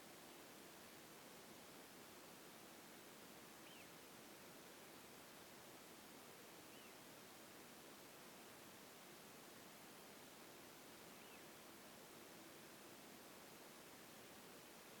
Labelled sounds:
Eurasian Wigeon (Mareca penelope)
- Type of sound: nocturnal flight call
- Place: Great Britain (near Mulbarton), Norfolk, England, United Kingdom
- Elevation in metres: 40
- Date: 2021-10-09 00:30